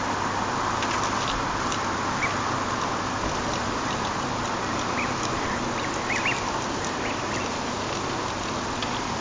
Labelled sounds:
Eurasian Wigeon (Mareca penelope)
- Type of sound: nocturnal flight call
- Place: Great Britain (near Stirling), Stirling, Scotland, United Kingdom
- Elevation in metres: 20
- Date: 2020-04-17 23:14